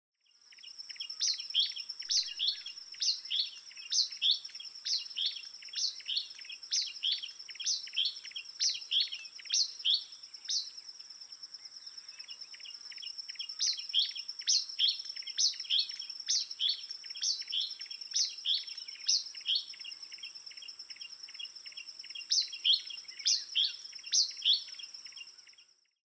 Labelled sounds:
Red-faced Cisticola (Cisticola erythrops)
- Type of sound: song
- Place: Kilimanjaro Golf and Wildlife Estate, Usa River, Arusha, Tanzania
- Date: 2019-11-10 09:00